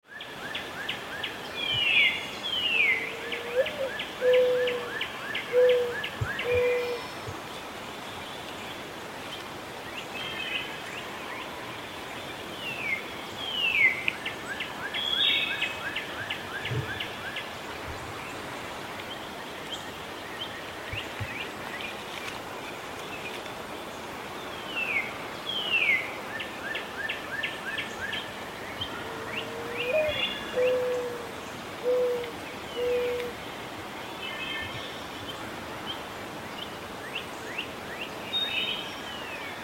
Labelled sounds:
Mourning Dove (Zenaida macroura)
- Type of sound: song
- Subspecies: carolinensis
- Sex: male
- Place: Creek near Kentmere, Cumming, Georgia, United States
- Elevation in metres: 340
- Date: 2011-04-21 08:00